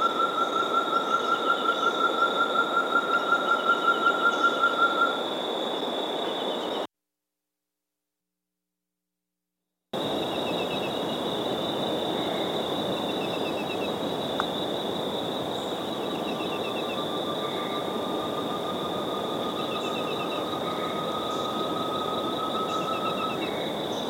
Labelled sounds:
Schwartz's Antthrush (Chamaeza turdina)
- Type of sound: song